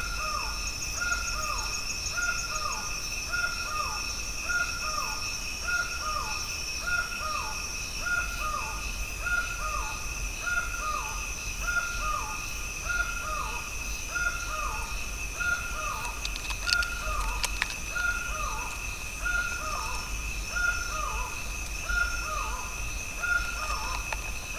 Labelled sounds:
Laughing Falcon (Herpetotheres cachinnans)
- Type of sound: song